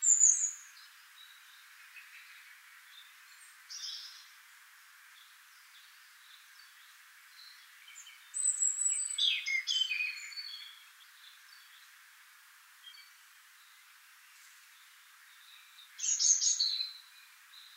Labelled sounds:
European Robin (Erithacus rubecula)
- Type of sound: song